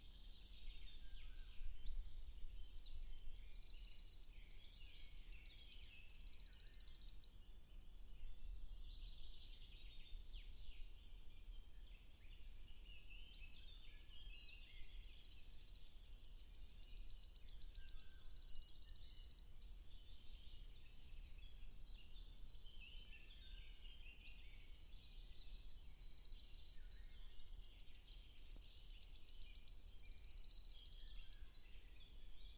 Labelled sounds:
Wood Warbler (Phylloscopus sibilatrix)
- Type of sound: song
- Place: Mantinge, Midden-Drenthe, Drenthe, Netherlands
- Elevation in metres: 10
- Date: 2019-05-19 08:30